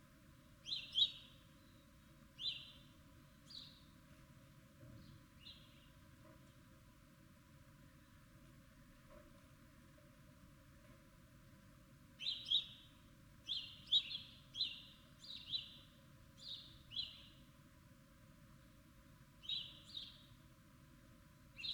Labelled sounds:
House Sparrow (Passer domesticus)